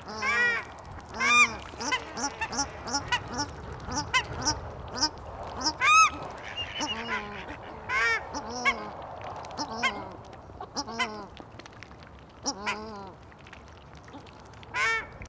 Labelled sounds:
Paradise Shelduck (Tadorna variegata)
- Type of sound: call